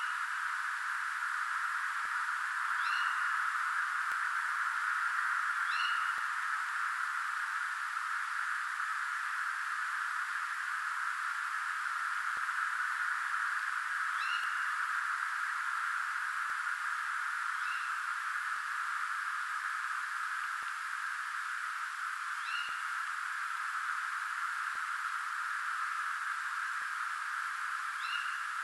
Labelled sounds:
Tawny Owl (Strix aluco)
- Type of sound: call